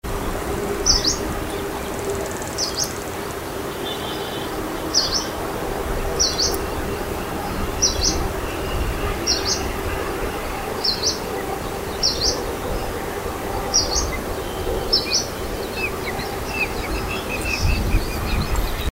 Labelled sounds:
Hume's Leaf Warbler (Phylloscopus humei)
- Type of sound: call
- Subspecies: humei
- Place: Sultanpur Bird Sanctuary, India
- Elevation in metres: 200
- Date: 2011-03-06